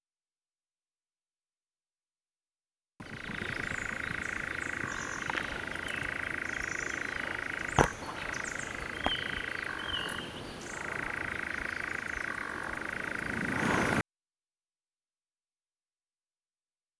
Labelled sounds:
European Nightjar (Caprimulgus europaeus)
- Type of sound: song
- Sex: male
- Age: adult
- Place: Kamionki/Pętla (near Kamionki), Poznański, wielkopolskie, Poland
- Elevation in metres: 80
- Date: 2019-06-13 21:00